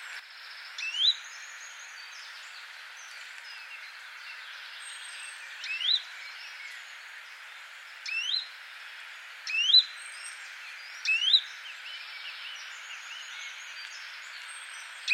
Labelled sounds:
Western Bonelli's Warbler (Phylloscopus bonelli)
- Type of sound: call